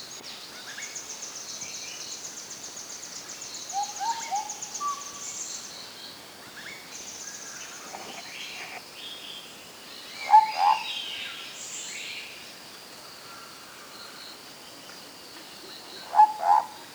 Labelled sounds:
Indian Scimitar Babbler (Pomatorhinus horsfieldii)